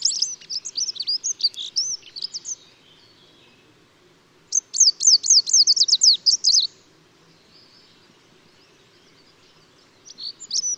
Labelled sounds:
Greenish Warbler (Phylloscopus trochiloides)